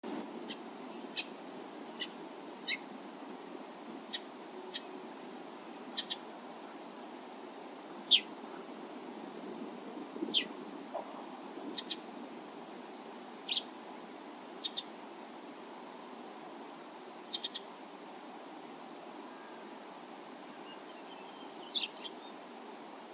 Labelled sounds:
Eurasian Tree Sparrow (Passer montanus)
- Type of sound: call
- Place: Augsburg, Siebenbrunn, wagu.wis, Germany
- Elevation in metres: 500
- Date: 2017-04-22 10:00